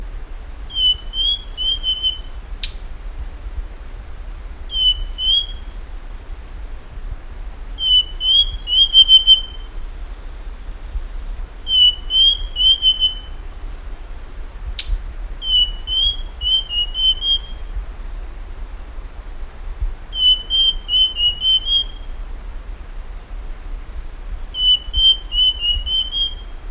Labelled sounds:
Pale Blue Flycatcher (Cyornis unicolor)
- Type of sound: call, song
- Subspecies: cyanopolia
- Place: Yang Highlands, Gading, Probolinggo, Jawa Timur, Indonesia
- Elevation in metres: 1800
- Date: 1989-07-02 14:45